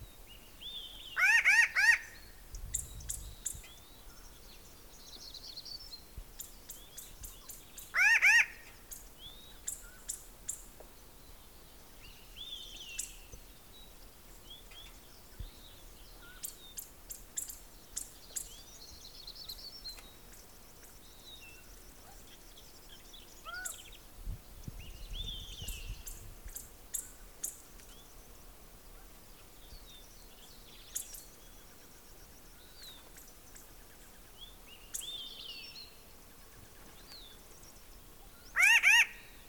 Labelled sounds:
Pinyon Jay (Gymnorhinus cyanocephalus)
- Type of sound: call